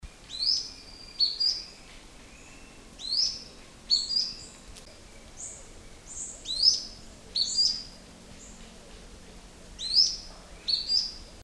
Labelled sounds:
Grey-bellied Spinetail (Synallaxis cinerascens)
- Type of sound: song
- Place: EE de Itaberá - Itaberá, SP, Brazil
- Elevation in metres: 651